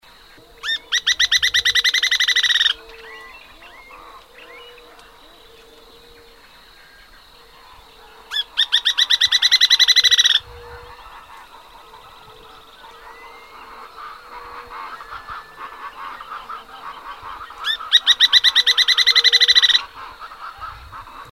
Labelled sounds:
Cinereous-breasted Spinetail (Synallaxis hypospodia)
- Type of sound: song
- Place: Transpantaneira south of Pixaim, MT, Brazil
- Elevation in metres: 200
- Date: 2005-08-16 08:00